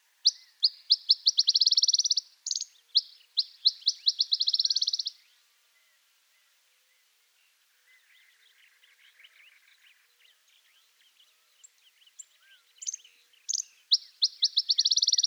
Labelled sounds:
Botteri's Sparrow (Peucaea botterii)
- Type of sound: song